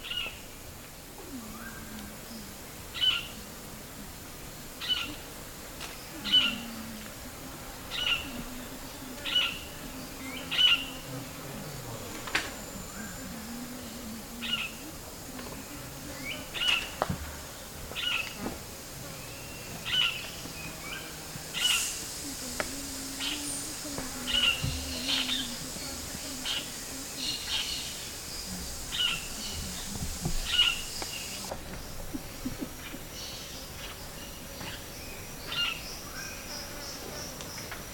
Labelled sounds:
Scarlet-shouldered Parrotlet (Touit huetii)